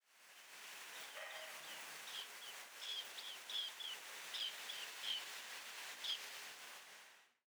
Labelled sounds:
Dunlin (Calidris alpina)
- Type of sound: nocturnal flight call
- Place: Baix Ebre (near L'Ametlla de Mar), Tarragona, Catalunya, Spain
- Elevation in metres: 20
- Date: 2023-11-17 19:48